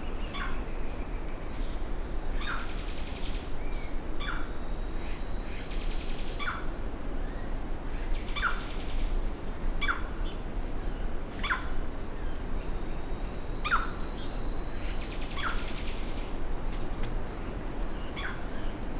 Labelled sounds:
Stresemann's Bristlefront (Merulaxis stresemanni)
- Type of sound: call